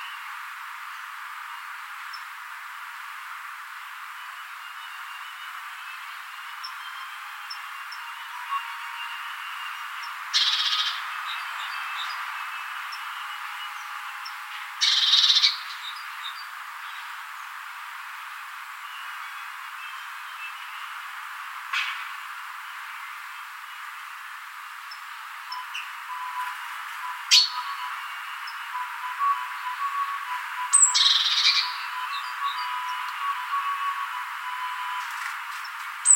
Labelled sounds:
Great Tit (Parus major)
- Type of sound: alarm call